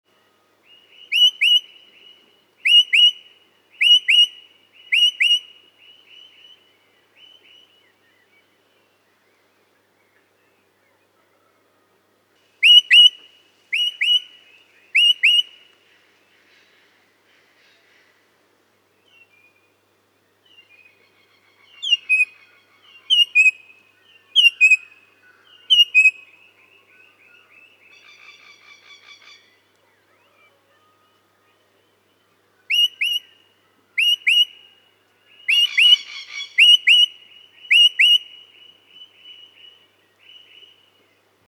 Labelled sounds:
Noisy Miner (Manorina melanocephala)
- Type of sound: call
- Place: Barilla Holiday Park, Cambridge Tas, Australia
- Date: 2012-01-03 05:01